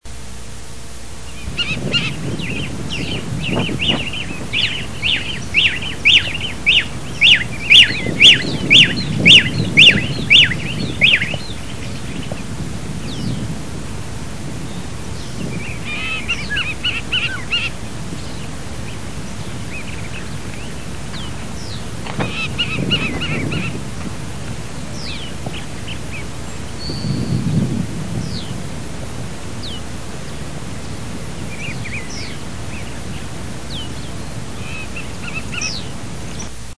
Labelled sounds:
White-tailed Hawk (Geranoaetus albicaudatus)
- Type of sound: song
- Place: Araripe National Forest, Crato, Ceará State, Brazil
- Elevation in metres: 750
- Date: 2003-04-12